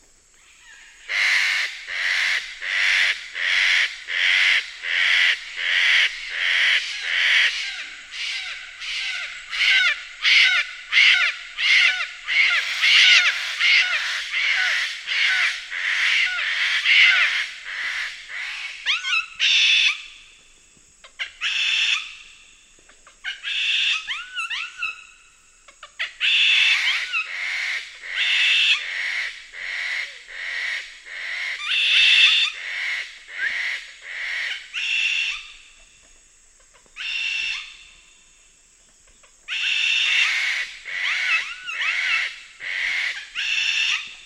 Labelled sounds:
Sulphur-crested Cockatoo (Cacatua galerita)
- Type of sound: call
- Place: Kota Waisai, Kabupaten Raja Ampat, Papua Barat, Indonesia
- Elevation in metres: 30
- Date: 2017-09-06 08:00